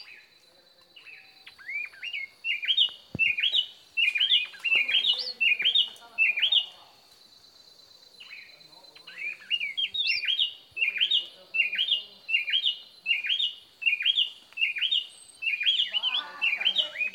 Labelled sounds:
Grey-breasted Wood Wren (Henicorhina leucophrys)
- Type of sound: call, song
- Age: adult
- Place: Plataforma, San Martin, Peru
- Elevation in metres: 1600
- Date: 2013-06-26 07:00